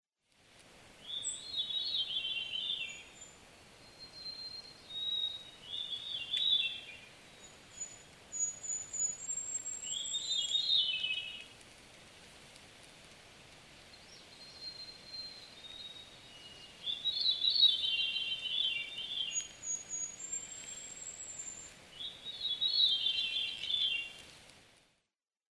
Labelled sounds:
Veery (Catharus fuscescens)
- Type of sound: song
- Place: Algonquin Provincial Park, Ontario, Canada
- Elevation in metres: 50
- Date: 2008-05-27